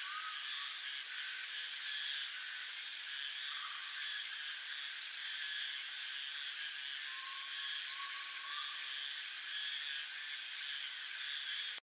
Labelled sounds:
Tropical Kingbird (Tyrannus melancholicus)
- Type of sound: song